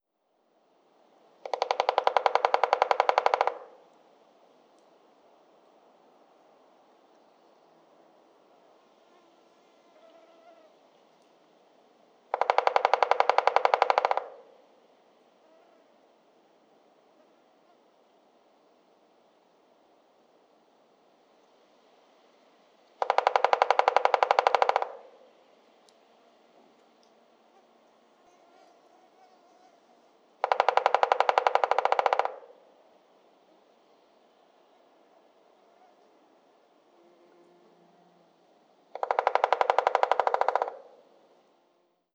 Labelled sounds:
Eurasian Three-toed Woodpecker (Picoides tridactylus)
- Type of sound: drumming
- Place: Överrödå, Umeå, Västerbottens län, Sweden
- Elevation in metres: 280
- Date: 2021-06-10 18:00